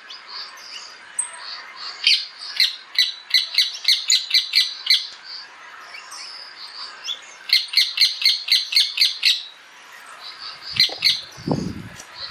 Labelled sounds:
Rufous Hornero (Furnarius rufus)
- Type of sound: alarm call